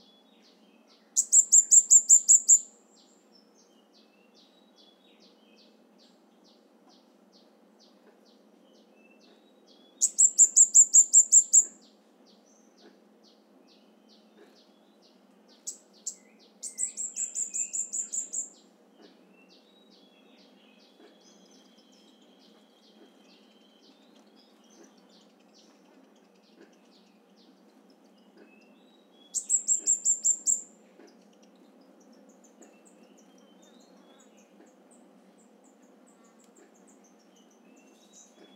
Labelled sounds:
Orange-bellied Flowerpecker (Dicaeum trigonostigma)
- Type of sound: song